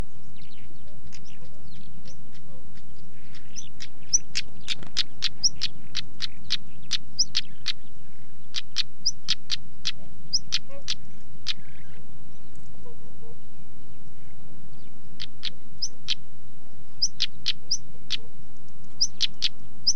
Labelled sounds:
European Stonechat (Saxicola rubicola)
- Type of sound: call
- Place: Carne, Wexford, County Wexford, Ireland
- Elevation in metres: 0
- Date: 2022-10-08 07:30